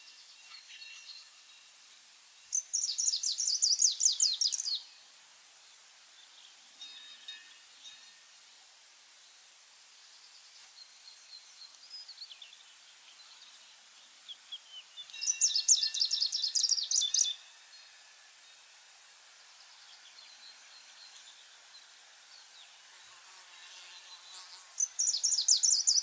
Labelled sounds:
Greenish Warbler (Phylloscopus trochiloides)
- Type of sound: song